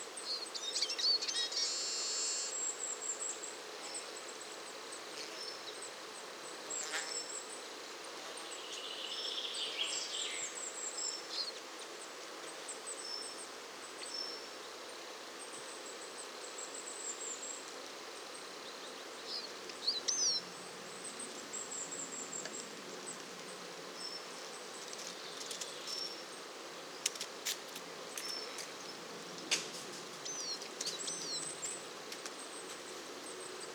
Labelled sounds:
Eurasian Siskin (Spinus spinus)
- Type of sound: call, song
- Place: Gambaiseuil, Yvelines, Île-de-France, France
- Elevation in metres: 150
- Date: 2020-07-19 07:00